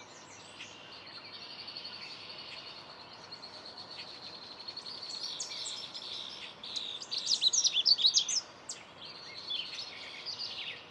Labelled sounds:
Canada Warbler (Cardellina canadensis)
- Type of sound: song